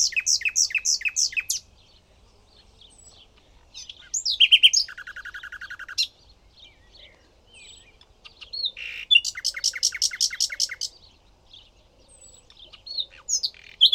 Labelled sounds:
Common Nightingale (Luscinia megarhynchos)
- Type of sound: song